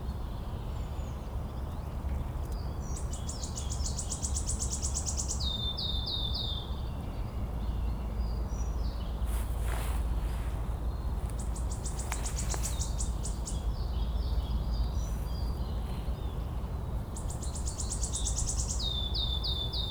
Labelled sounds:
Wood Warbler (Phylloscopus sibilatrix)
- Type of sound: song